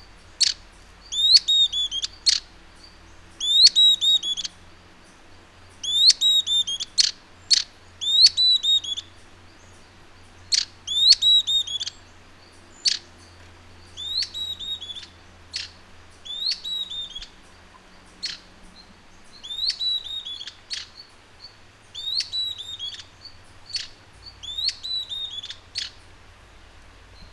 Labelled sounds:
Brown-capped Tyrannulet (Ornithion brunneicapillus)